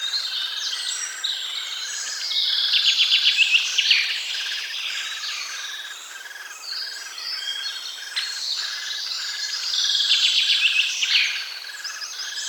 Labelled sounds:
Great Spotted Woodpecker (Dendrocopos major)
- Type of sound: begging call
- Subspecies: pinetorum
- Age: juvenile
- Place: Tegeler Forst, Berlin, Germany
- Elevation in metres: 60
- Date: 2017-05-14 08:15
- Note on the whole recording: Juveniles continuously begging from a nest hole. Sounds not the typical stakkato calls, but more continuous and softer, presumably from rather young birds. Adult attending to feed from 0:50, resulting in increased call volume